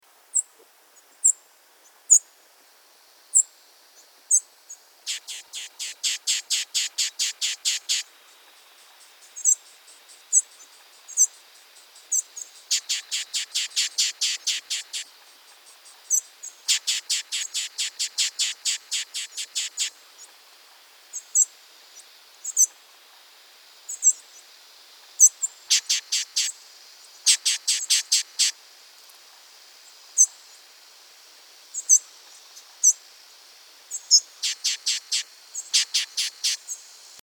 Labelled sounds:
Buff-bridled Inca Finch (Incaspiza laeta)
- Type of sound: call
- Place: above Balsas, Cajamarca, Peru
- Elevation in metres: 1100
- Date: 2010-01-14 11:00
- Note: calls from a bird at close range, alarm calls? One of a group of three, another of which can be heard giving the same calls faintly in the background. This bird later seen carrying food, so I suspect I was near a nest. Loud truck noise partially filtered out